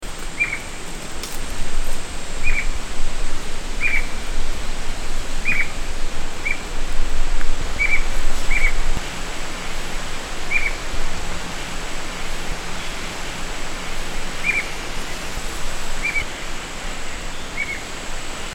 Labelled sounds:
Lesser Necklaced Laughingthrush (Garrulax monileger)
- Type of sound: call
- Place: hillslope nr Kaziranga NP, India
- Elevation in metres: 200
- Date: 2012-04-16 15:00